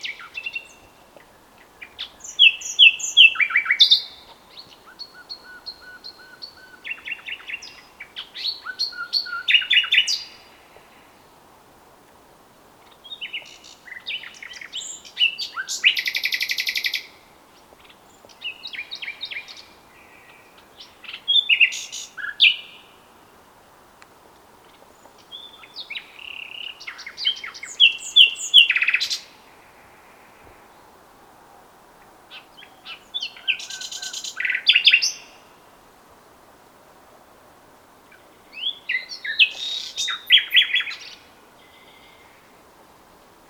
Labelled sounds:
Common Nightingale (Luscinia megarhynchos)
- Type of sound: song